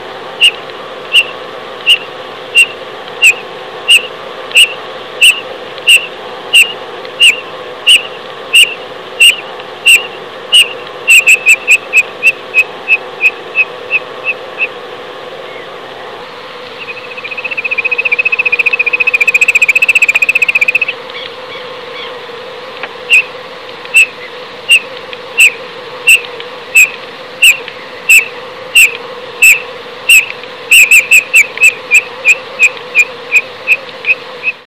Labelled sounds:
Spotted Nothura (Nothura maculosa)
- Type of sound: call